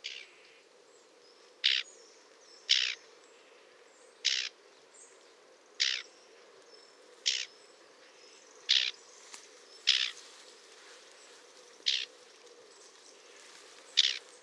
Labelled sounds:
Eurasian Reed Warbler (Acrocephalus scirpaceus)